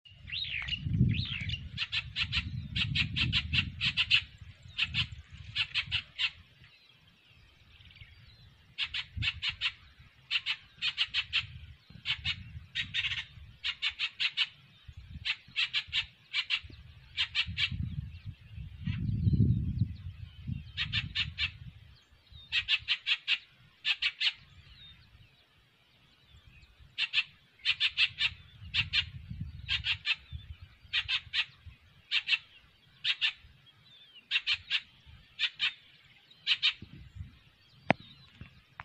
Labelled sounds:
Red-billed Buffalo Weaver (Bubalornis niger)
- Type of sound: call
- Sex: male
- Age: adult
- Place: Mandegee farm, Kenya
- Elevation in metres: 1500
- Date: 0202-12-22 12:27
- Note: winding cisticola heard in the recording